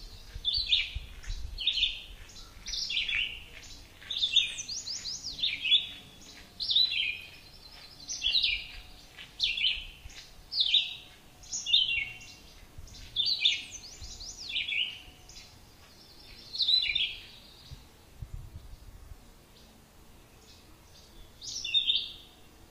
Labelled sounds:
Red-eyed Vireo (Vireo olivaceus)
- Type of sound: song